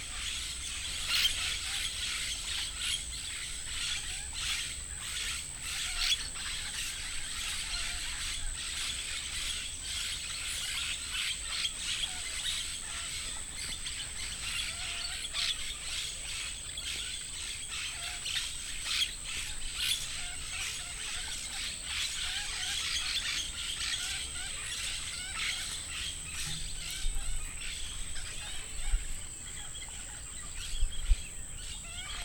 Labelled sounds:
Blue-headed Parrot (Pionus menstruus)
- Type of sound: song